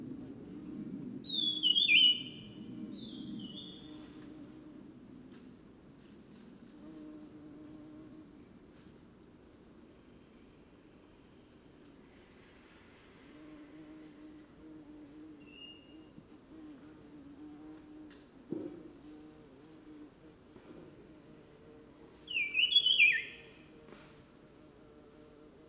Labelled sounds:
Dusky Fulvetta (Schoeniparus brunneus)
- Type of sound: song
- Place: Nanheng, Taiwan
- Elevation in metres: 1500
- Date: 2021-02-24 17:00